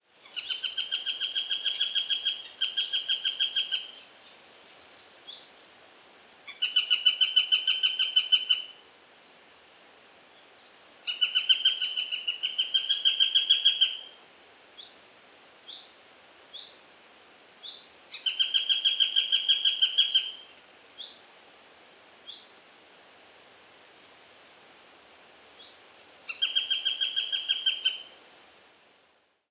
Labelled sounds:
Eurasian Sparrowhawk (Accipiter nisus)
- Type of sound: alarm call
- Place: Baggböle, Umeå, Västerbottens län, Sweden
- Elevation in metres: 10
- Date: 2022-07-07 16:00